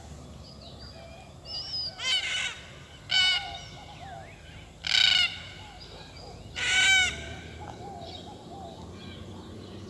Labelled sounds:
Red-tailed Black Cockatoo (Calyptorhynchus banksii)
- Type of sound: flight call
- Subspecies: banksii
- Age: adult
- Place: Lee Point, Darwin Municipality, Northern Territory, Australia
- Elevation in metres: 10
- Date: 2021-08-10 07:58